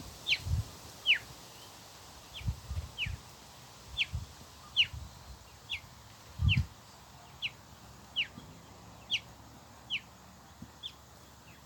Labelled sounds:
White-gaped Honeyeater (Stomiopera unicolor)
- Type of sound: begging call
- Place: East Point, Darwin Municipality, Northern Territory, Australia
- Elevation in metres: 20
- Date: 2022-05-01 11:38